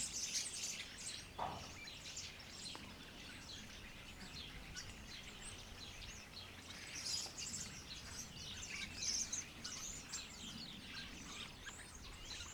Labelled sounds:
Common Starling (Sturnus vulgaris)
- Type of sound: call